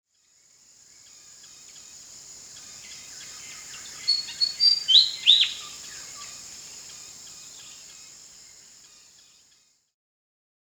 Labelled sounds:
Malaysian Pied Fantail (Rhipidura javanica)
- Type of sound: song
- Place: Tawau Hills, Sabah, Borneo, Malaysia
- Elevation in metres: 300